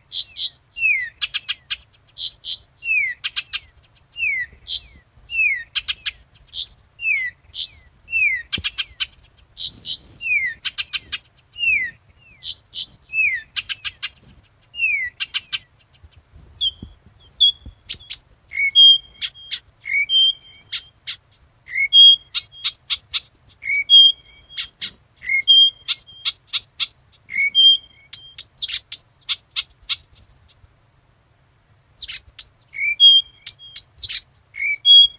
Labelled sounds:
Blyth's Reed Warbler (Acrocephalus dumetorum)